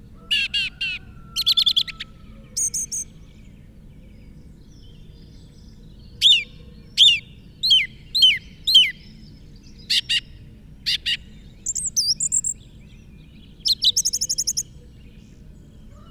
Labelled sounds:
Song Thrush (Turdus philomelos)
- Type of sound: song